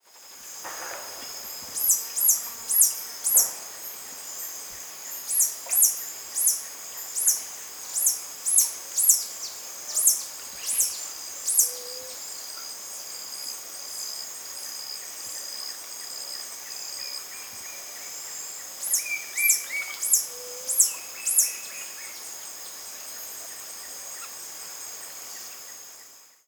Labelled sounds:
Plain-bellied Emerald (Chrysuronia leucogaster)
- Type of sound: song
- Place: Pointe Liberté, Macouria, French Guiana
- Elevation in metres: 10
- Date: 2020-07-25 17:30